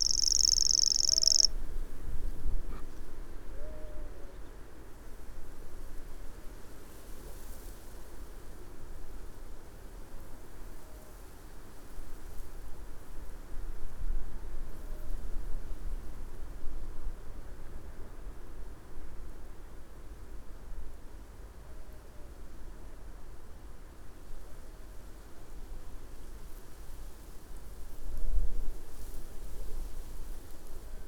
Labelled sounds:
Common Grasshopper Warbler (Locustella naevia)
- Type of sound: song